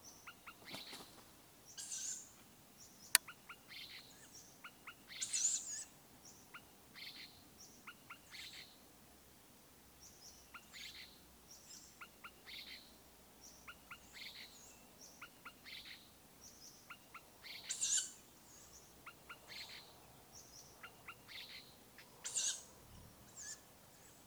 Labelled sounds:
Tawny Owl (Strix aluco)
- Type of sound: begging call